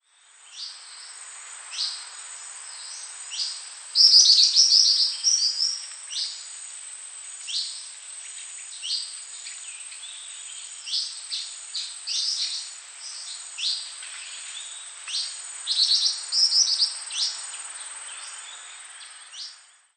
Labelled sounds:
Black-winged Flycatcher-shrike (Hemipus hirundinaceus)
- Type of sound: song
- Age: adult
- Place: Mersing (near Endau), Johor, Malaysia
- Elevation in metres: 10
- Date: 2015-06-01 09:00